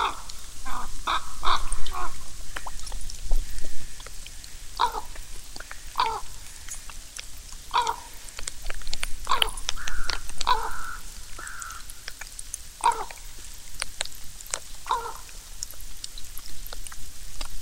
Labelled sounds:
Northern Raven (Corvus corax)
- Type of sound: call